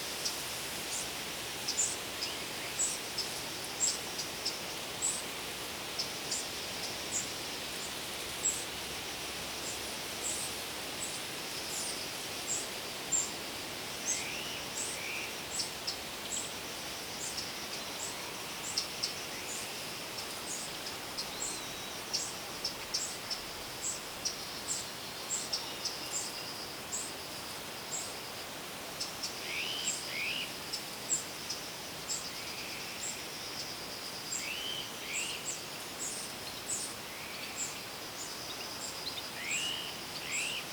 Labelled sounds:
Eurasian Wren (Troglodytes troglodytes)